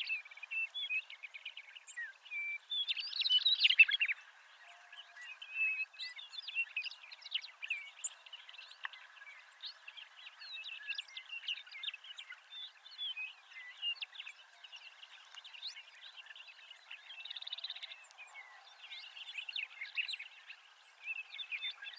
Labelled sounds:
Western Meadowlark (Sturnella neglecta)